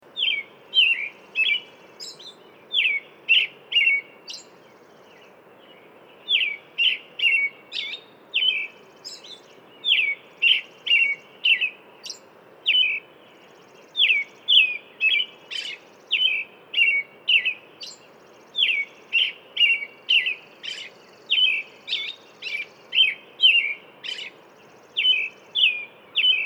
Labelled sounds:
American Robin (Turdus migratorius)
- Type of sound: song
- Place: Taylor Ranch, Placer County, California, United States
- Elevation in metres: 380
- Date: 2017-04-21 05:49